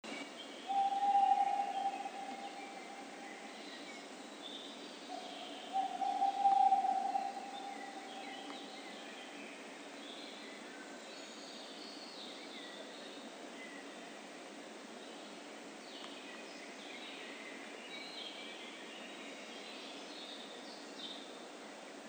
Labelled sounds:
Tawny Owl (Strix aluco)
- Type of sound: song
- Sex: male
- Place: Fischach (near Augsburg), Schwaben, Bayern, Germany
- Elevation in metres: 500
- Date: 2016-06-27 04:00
- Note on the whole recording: in mixed forest --sound was trapped .(hab.2b) ...vielen dank an 'katha u. max', die meinen recorder vorort brachten!